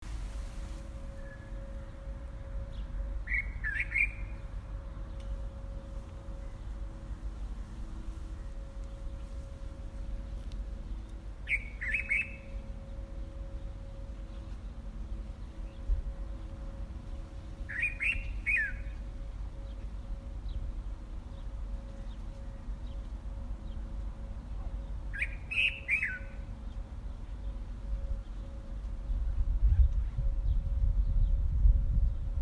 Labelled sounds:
White-spectacled Bulbul (Pycnonotus xanthopygos)
- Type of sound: song
- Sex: male
- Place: Eilat Central Park, South District, Israel
- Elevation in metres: 20
- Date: 2018-03-09 05:30